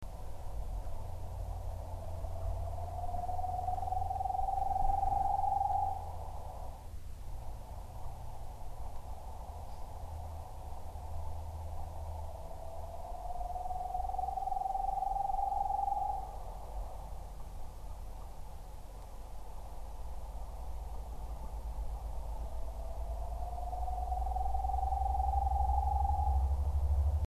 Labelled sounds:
Great Antpitta (Grallaria excelsa)
- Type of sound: song
- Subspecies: excelsa
- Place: Parque Nacional Yacambú, Lara, Venezuela
- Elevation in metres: 1800
- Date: 2009-12-28 09:08